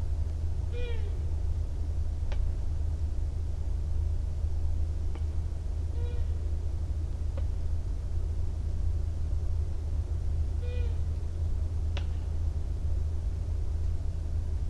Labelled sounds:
Long-eared Owl (Asio otus)
- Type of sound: song